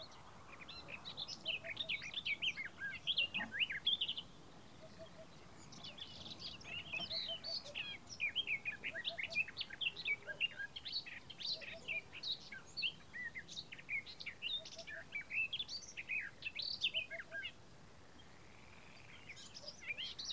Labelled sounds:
Garden Warbler (Sylvia borin)
- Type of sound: song
- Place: Narew Valley, Poland
- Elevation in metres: 140
- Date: 2015-05-24 11:30